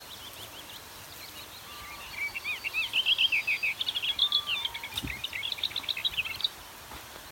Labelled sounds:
Booted Warbler (Iduna caligata)
- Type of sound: song
- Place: Vitsand, Bergsviken, Piteå, Norrbottens län, Sweden
- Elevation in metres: 3
- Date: 2018-06-16 08:30
- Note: Recording amplified and high-pass filtering used